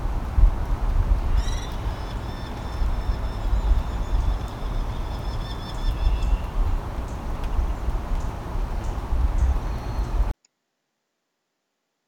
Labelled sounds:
Merlin (Falco columbarius)
- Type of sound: call